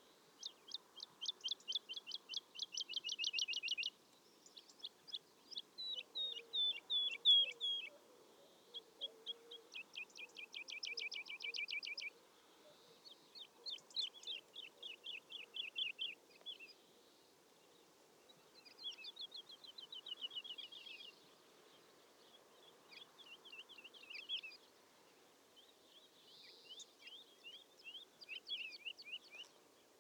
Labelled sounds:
Woodlark (Lullula arborea)
- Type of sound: song